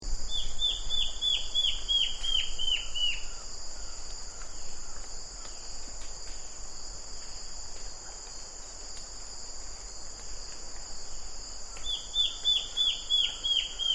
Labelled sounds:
Black-faced Antbird (Myrmoborus myotherinus)
- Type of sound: song
- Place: Manu Learning Center, Madre de Dios, Peru
- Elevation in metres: 500
- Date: 2011-06-23 10:29
- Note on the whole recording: Lone singer in advanced secondary forest understory